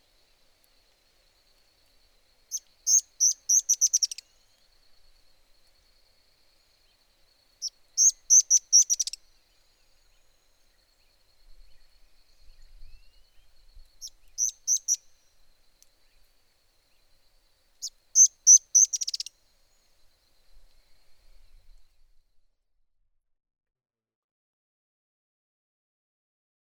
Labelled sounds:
Pallid Spinetail (Cranioleuca pallida)
- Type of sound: song